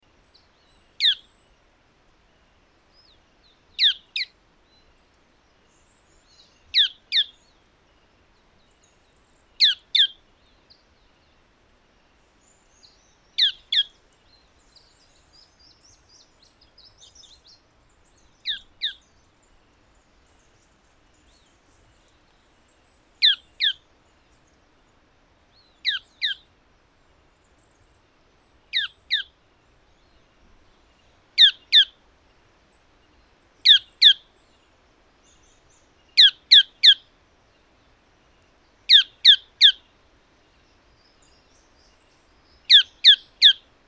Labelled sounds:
Tschudi's Tapaculo (Scytalopus acutirostris)
- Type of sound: call
- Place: Puente Carrizales area, Satipo Road, Junin, Peru
- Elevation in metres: 3300
- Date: 2011-10-01 07:00
- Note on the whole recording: natural vocalization; calls from a female-plumaged bird